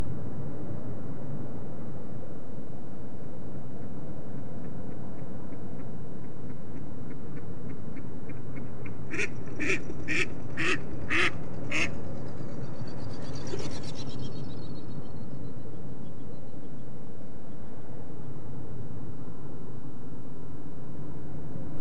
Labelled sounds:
Mallard (Anas platyrhynchos)
- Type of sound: nocturnal flight call, wail
- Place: Tacumshane, Wexford, County Wexford, Ireland
- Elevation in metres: 0
- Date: 2022-01-12 00:00